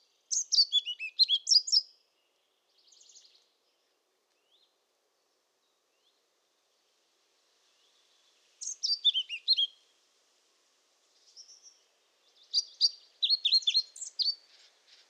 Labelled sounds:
European Pied Flycatcher (Ficedula hypoleuca)
- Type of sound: song
- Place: Forêt Domaniale des Trois Pignons (near Arbonne-la-Forêt), Seine-et-Marne, Île-de-France, France
- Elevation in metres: 70
- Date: 2020-05-12 06:00